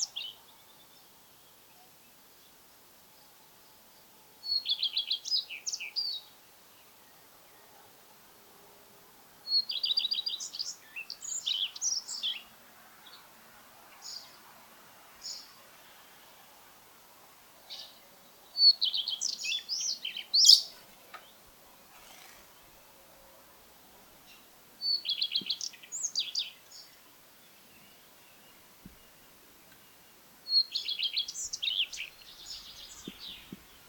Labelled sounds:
Common Redstart (Phoenicurus phoenicurus)
- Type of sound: song